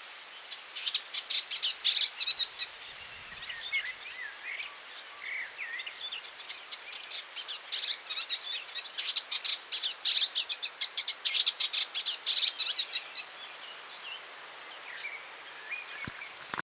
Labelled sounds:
Eastern Olivaceous Warbler (Iduna pallida)
- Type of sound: song